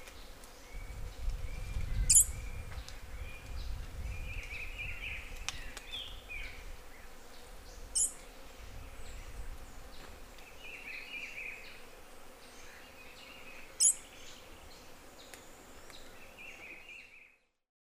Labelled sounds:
Swallow Tanager (Tersina viridis)
- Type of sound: call